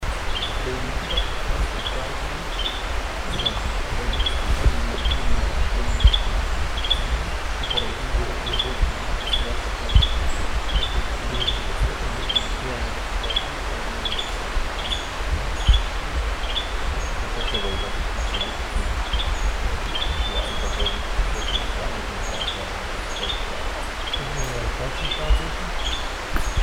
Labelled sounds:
Long-tailed Silky-flycatcher (Ptiliogonys caudatus)
- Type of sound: call
- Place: Cuericí, Cartago, Costa Rica
- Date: 2009-05-20